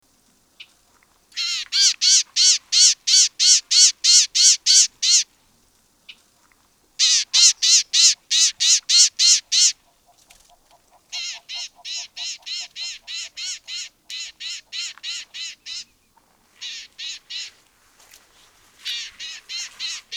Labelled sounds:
Eastern Violet-backed Sunbird (Anthreptes orientalis)
- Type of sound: call
- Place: Negele - Soda Road, 11 km west of Hudet, Ethiopia
- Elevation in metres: 850
- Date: 2015-01-05 10:45
- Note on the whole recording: calls from a female bird mobbing a Pearl-spotted Owlet, in tall, dense thornscrub